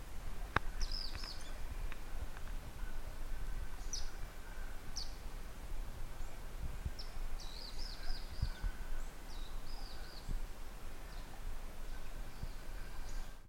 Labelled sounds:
Grey-rumped Swift (Chaetura cinereiventris)
- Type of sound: flight call
- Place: Bairro do Guaraú, Peruíbe, São Paulo State, Brazil
- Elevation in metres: 10
- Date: 2014-03-07 11:30